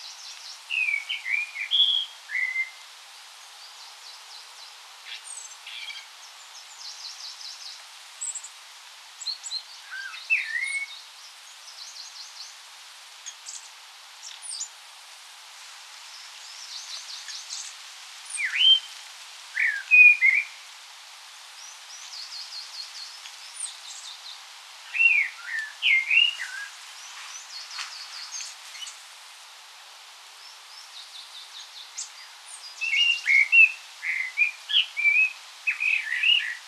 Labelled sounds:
Chinese Thrush (Turdus mupinensis)
- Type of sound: song